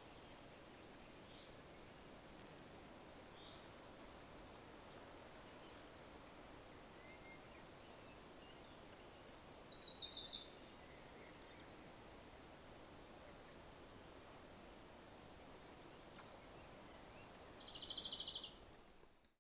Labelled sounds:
Rock Bunting (Emberiza cia)
- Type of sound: call